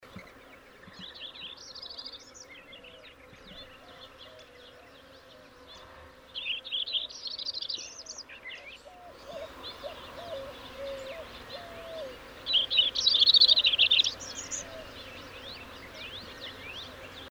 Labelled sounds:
Lincoln's Sparrow (Melospiza lincolnii)
- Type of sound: song
- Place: Portal, Arizona, United States
- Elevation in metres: 1400
- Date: 2015-05-13 07:23